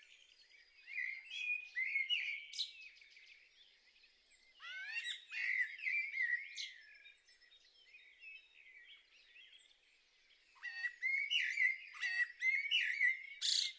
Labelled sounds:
Common Blackbird (Turdus merula)